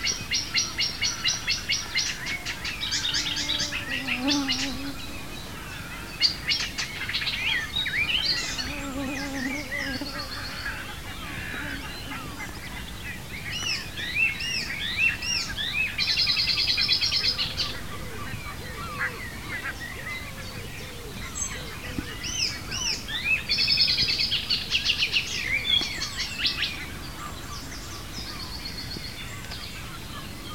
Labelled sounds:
Icterine Warbler (Hippolais icterina)
- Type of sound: song